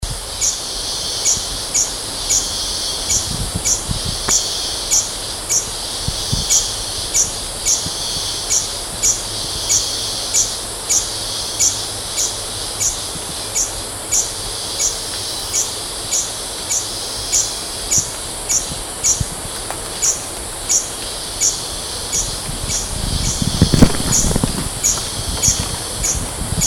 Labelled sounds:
Long-billed Hermit (Phaethornis longirostris)
- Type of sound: song
- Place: La Selva Biological Station, Sarapiqui, Heredia, Costa Rica
- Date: 2010-07-13 9:19